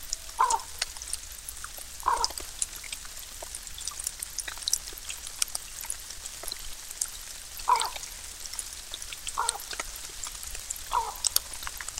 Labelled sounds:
Northern Raven (Corvus corax)
- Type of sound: call